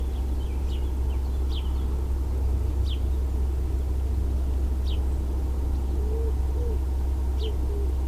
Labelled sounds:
House Sparrow (Passer domesticus)
- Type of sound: call
- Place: Krautsand, Leuchtturmweg (Mitte) (near Drochtersen), Niedersachsen, Germany
- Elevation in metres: 0
- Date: 2022-08-04 08:11